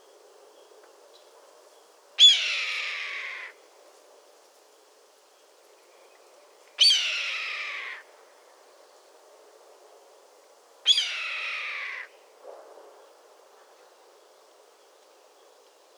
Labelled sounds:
Rufous-tailed Hawk (Buteo ventralis)